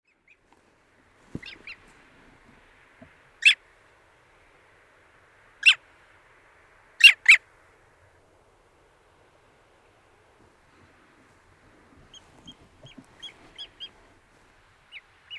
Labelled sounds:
Long-tailed Jaeger (Stercorarius longicaudus)
- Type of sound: alarm call
- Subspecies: pallescens
- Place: Trevozhnaya, Golden Ridge, Anadyrsky District, Chukotka Autonomous Okrug, Russian Federation
- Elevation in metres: 190
- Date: 2017-06-14 09:30
- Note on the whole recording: Warning calls i series around the nest site in several directions, as the bird was stressed by a Red Fox on the tundra